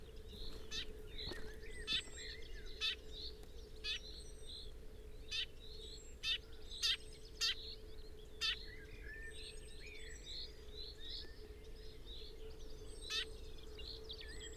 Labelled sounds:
Eurasian Tree Sparrow (Passer montanus)
- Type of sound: call
- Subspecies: montanus
- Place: Ryedale District, (near West Heslerton), North Yorkshire, England, United Kingdom
- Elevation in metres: 170
- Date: 2019-06-05 05:47